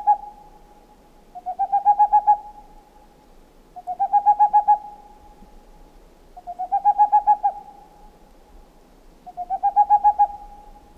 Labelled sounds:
Boreal Owl (Aegolius funereus)
- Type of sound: song